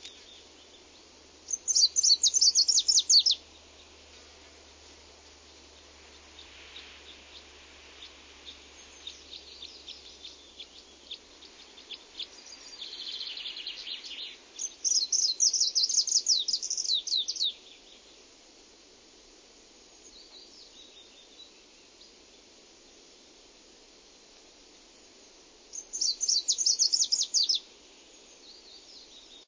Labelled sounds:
Greenish Warbler (Phylloscopus trochiloides)
- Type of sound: song